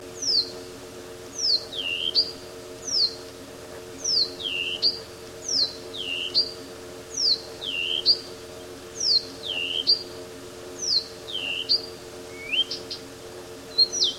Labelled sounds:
Blyth's Reed Warbler (Acrocephalus dumetorum)
- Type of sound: song
- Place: Borrevannet, Horten, Vestfold, Norway
- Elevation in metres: 20
- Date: 1980-07-02 02:30
- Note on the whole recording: This recording is unmodified and starts about eight minutes into a ca. 24 minute cassette recording which was made using a simple portable radio cassette player. The bird was heard and seen singing on 2nd July 1980 between 01:00 and 04:30 in a wet grassy habitat with scattered bushes under overhead electricity cables and during its stay the bird moved about a bit but was always found under these electricity cables. This was obviously a male and probably an adult although no plumage details of it being a second year was ever ascertained. The weather was fine but most of the recording was in darkness and no plumage details were recorded on this occasion. This was the third accepted record for Norway and the first for Vestfold and bird was present from 29th June to 2nd July 1980 but was only seen and heard by a handfull of observers